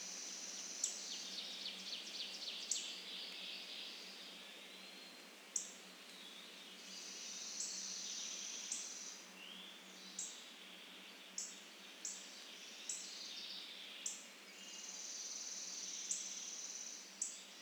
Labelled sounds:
Ovenbird (Seiurus aurocapilla)
- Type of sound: song